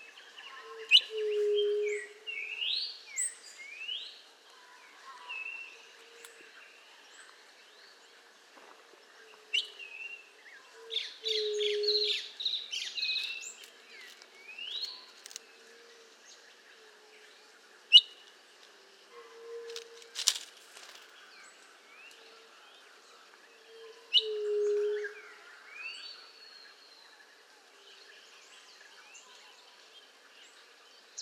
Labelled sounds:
Streak-backed Oriole (Icterus pustulatus)